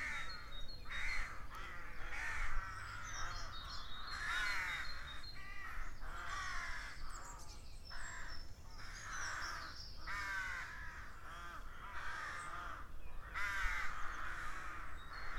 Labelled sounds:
Rook (Corvus frugilegus)
- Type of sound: call